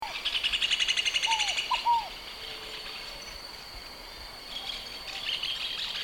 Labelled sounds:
Scaled Dove (Columbina squammata)
- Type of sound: call
- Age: adult
- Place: Foz do Iguaçu, Foz do Iguaçu, Paraná, Brazil
- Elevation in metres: 180
- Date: 2020-05-24 09:31